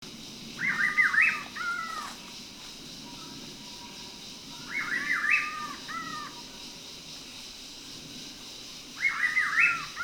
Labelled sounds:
Malayan Laughingthrush (Trochalopteron peninsulae)
- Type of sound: call
- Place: Bukit Fraser, border of Pahang and Selangor, Malaysia
- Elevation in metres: 1200
- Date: 2010-03-11 15:00